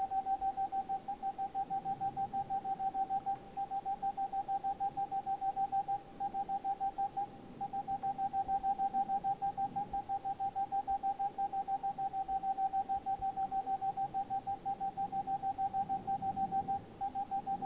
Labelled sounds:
Boreal Owl (Aegolius funereus)